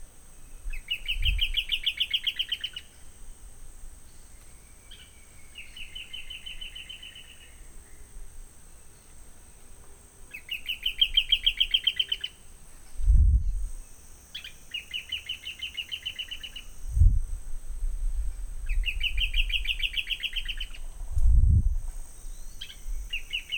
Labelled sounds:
Dusky Antbird (Cercomacroides tyrannina)
- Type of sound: song
- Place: Metetí, Darién, Panama
- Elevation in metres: 50
- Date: 2017-05-24 07:46
- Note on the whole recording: Two males calling back and forth. I was about 3 m from one and about 6 m from the other